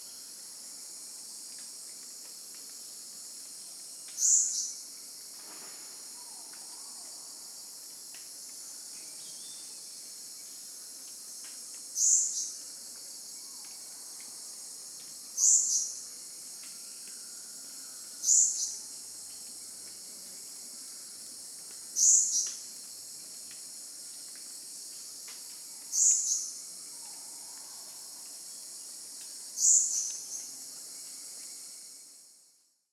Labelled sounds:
Crimson-breasted Flowerpecker (Prionochilus percussus)
- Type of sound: call